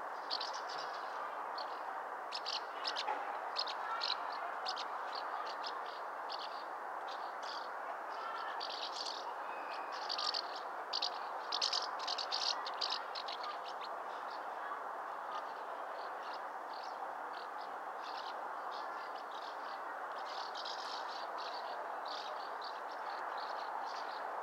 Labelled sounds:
Common House Martin (Delichon urbicum)
- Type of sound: flight call